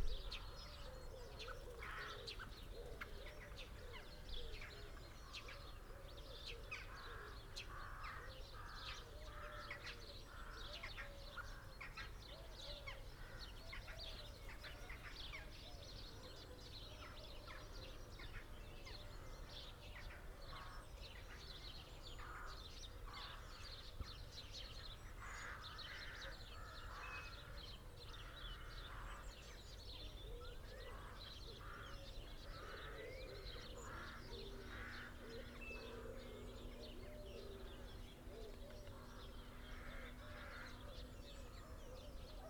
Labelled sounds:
Rook (Corvus frugilegus)